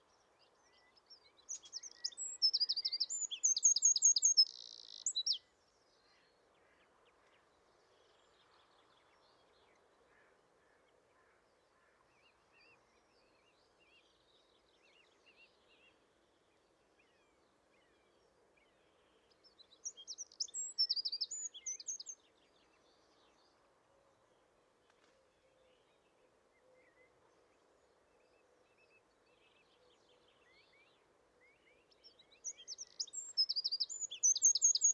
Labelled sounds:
Song Thrush (Turdus philomelos)